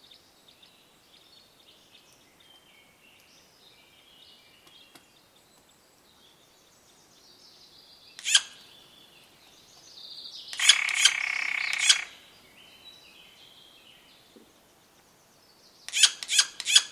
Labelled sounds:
Spotted Nutcracker (Nucifraga caryocatactes)
- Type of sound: call